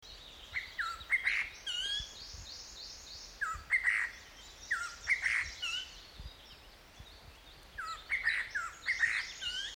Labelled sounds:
Great Parrotbill (Conostoma aemodium)
- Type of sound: song
- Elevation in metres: 2561
- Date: 2010-05-04 9:00